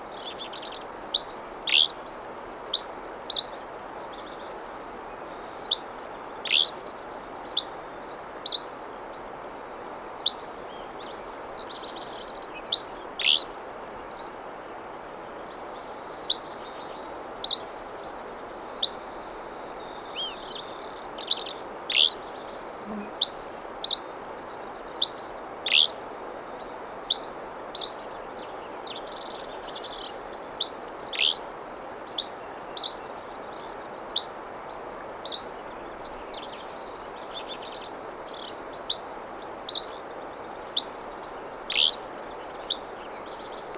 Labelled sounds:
American Dusky Flycatcher (Empidonax oberholseri)
- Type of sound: song